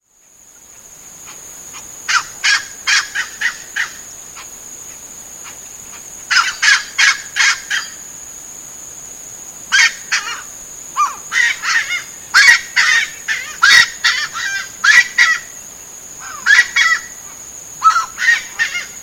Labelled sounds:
Giant Wood Rail (Aramides ypecaha)
- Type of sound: song
- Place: Laguna del Diario, Maldonado, Uruguay
- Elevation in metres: 5
- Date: 2013-12-24 10:00
- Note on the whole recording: Two birds singing in the vegetation along the lagoon. perharps a couple